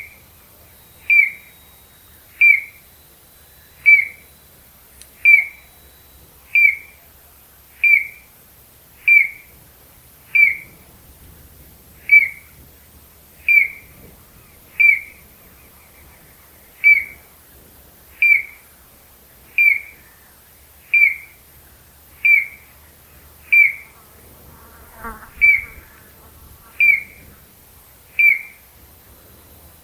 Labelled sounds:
Collared Crescentchest (Melanopareia torquata)
- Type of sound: call